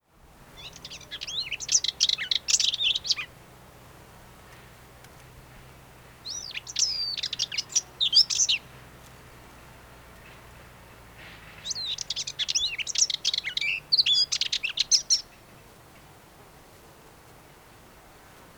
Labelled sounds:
Eastern Subalpine Warbler (Curruca cantillans)
- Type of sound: song
- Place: Bournazel, Tarn, Occitanie, France
- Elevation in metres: 320
- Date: 2017-04-09 17:50
- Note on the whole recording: Same bird as XC385178, XC385179, XC385180, XC385181and XC385182. High-pass filter (500Hz, 6dB)